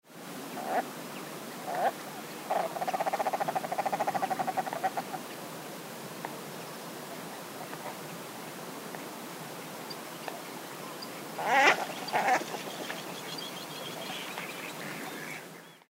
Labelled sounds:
Common Shelduck (Tadorna tadorna)
- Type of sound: call
- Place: Buytenpark west, Zoetermeer, ZH, Netherlands
- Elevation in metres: -5
- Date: 2011-03-14 12:25
- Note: Calls by female before and during takeoff. Same pair as XC91365 [52.075, 4.451]